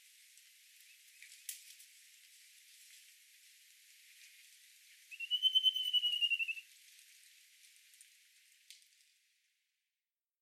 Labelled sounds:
Slaty-crowned Antpitta (Grallaricula nana)
- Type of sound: song